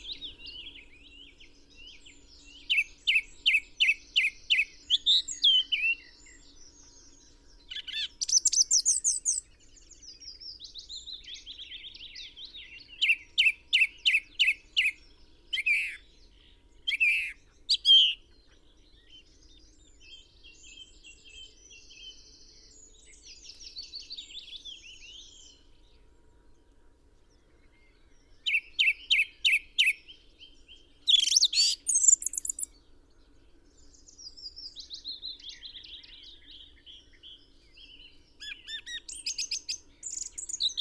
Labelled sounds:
Song Thrush (Turdus philomelos)
- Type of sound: song
- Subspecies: clarkei
- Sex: male
- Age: adult
- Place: Ryedale Disrict, (near Helperthorpe), North Yorkshire, England, United Kingdom
- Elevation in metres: 80
- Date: 2020-05-13 08:39